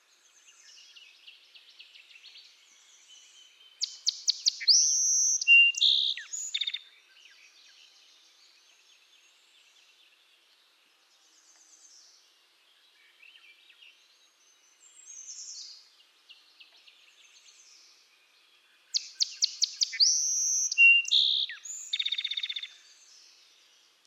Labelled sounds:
Song Sparrow (Melospiza melodia)
- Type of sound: song